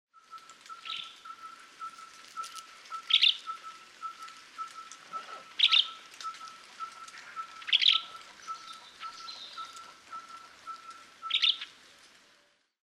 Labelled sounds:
Brown-tailed Rock Chat (Oenanthe scotocerca)
- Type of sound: song
- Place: Sof Omar, Ethiopia
- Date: 2015-12-11 10:00